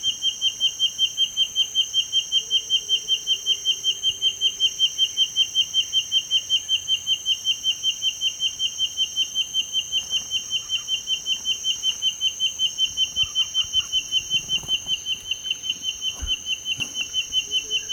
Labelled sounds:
Olive-green Camaroptera (Camaroptera chloronota)
- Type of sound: song
- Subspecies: toroensis
- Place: Semuliki Forest NP, Uganda
- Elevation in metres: 700
- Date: 2023-07-04 10:30